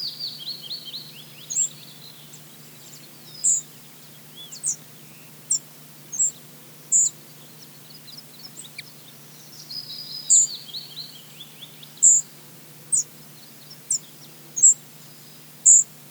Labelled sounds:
Spotted Flycatcher (Muscicapa striata)
- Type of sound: song